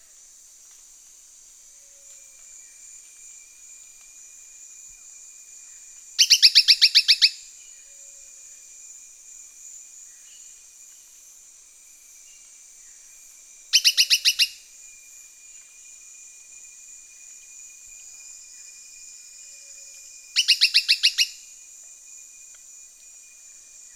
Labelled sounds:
Tschudi's Woodcreeper (Xiphorhynchus chunchotambo)
- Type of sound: call